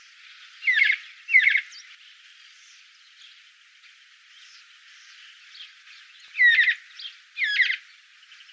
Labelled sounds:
Great Antshrike (Taraba major)
- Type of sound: call
- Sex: male
- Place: Miramar, San Justo Department, Córdoba Province, Argentina
- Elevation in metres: 80
- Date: 2023-08-04 09:00